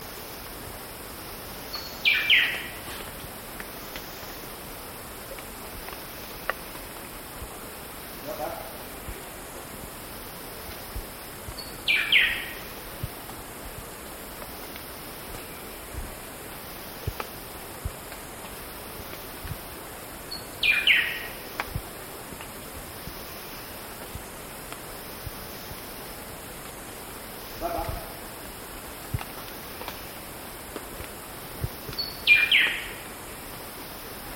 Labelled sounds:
Black-sided Robin (Poecilodryas hypoleuca)
- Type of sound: song
- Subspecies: hypoleuca
- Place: East Levee, Freeport, Papua, Indonesia
- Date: 2002-04-08 07:05